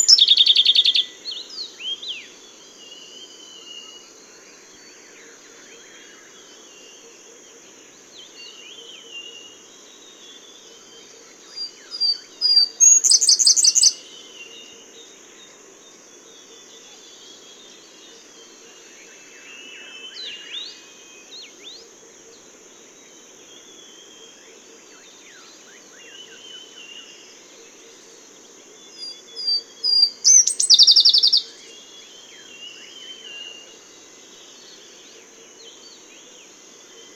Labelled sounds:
Indian Blue Robin (Larvivora brunnea)
- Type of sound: song